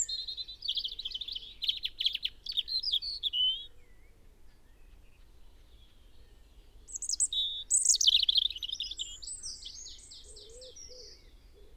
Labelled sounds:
European Robin (Erithacus rubecula)
- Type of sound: song